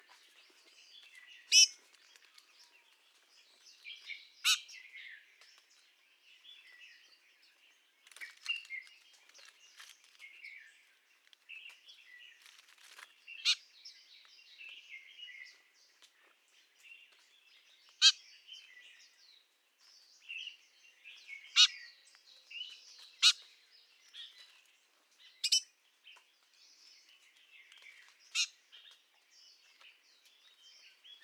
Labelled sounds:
White-bellied Erpornis (Erpornis zantholeuca)
- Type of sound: call
- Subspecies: griseiloris
- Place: Pak Sha O, Sai Kung District, New Territories, Hong Kong, China
- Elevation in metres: 70
- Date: 2021-02-06 08:00
- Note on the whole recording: Foraging bird in evergreen broadleaf secondary woodland. 8dB NR 12dB HP 800Hz